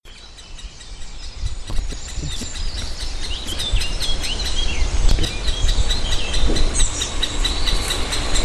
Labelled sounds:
Middle Spotted Woodpecker (Dendrocoptes medius)
- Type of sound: begging call
- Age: juvenile
- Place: Tréméven, Côtes-d'Armor, Bretagne, France
- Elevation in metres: 20
- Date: 2020-05-28 11:30
- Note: I suppressed chainsaw noise, hence some cuts